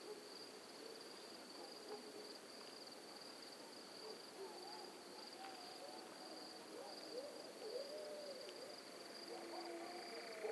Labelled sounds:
European Nightjar (Caprimulgus europaeus)